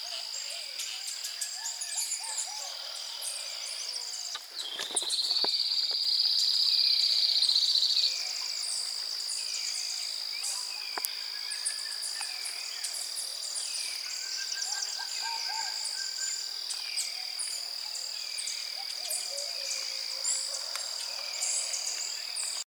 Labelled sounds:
Foothill Elaenia (Myiopagis olallai)